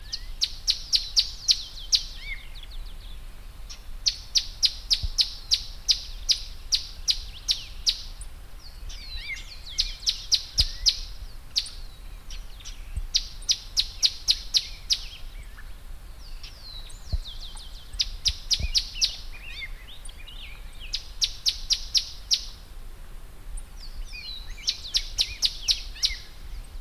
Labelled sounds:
Bolivian Earthcreeper (Tarphonomus harterti)
- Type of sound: song
- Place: Comarapa, Santa Cruz, Bolivia
- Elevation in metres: 1700
- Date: 1994-12-24
- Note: ID certainty 100%. (Archiv. tape 26 side A track 28 seq. C)